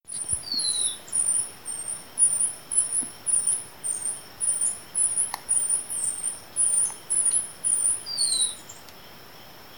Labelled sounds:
Olive-striped Flycatcher (Mionectes olivaceus)
- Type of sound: song
- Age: adult
- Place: RNA Arrierito Antioqueño, Anorí, Antioquia, Colombia
- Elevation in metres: 1800
- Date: 2019-12-27 12:40
- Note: Lekking